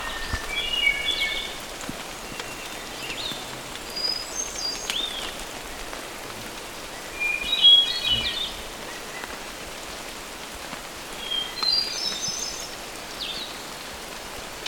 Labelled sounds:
Hermit Thrush (Catharus guttatus)
- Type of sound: song
- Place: Katahdin Woods & Waters National Monument, Sandbank Camp area, Penobscot County, Maine, United States
- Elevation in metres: 220
- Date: 2018-07-02 8:26
- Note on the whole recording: Recorded in boreal habitat shortly after it stopped raining. Equipment: Sony PCM-M10 and a Sennheiser ME67. Edits: trimmed and normalized to -3 dB